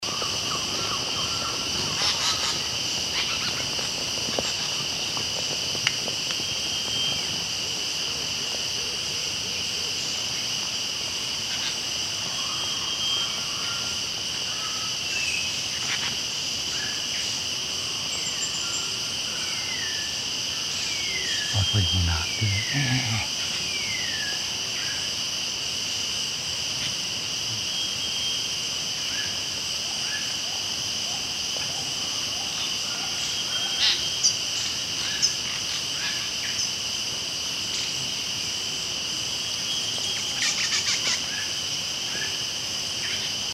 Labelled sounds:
Spot-winged Monarch (Symposiachrus guttula)
- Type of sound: calls (last call also this species?)
- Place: Varirata National Park, National Capital District, Papua New Guinea
- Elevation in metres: 750
- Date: 2007-01-02 11:01
- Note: Seen well. Ref.: NK (A 626-649)